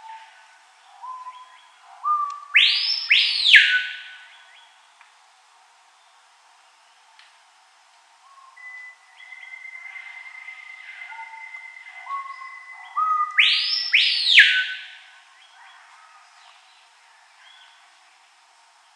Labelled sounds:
Screaming Piha (Lipaugus vociferans)
- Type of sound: song